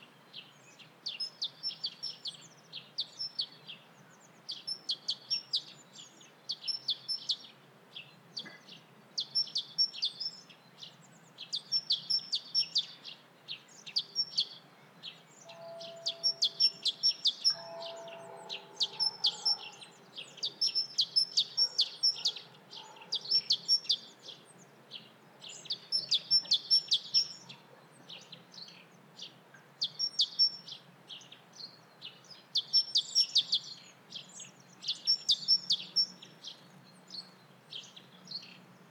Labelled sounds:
Great Tit (Parus major)
- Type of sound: call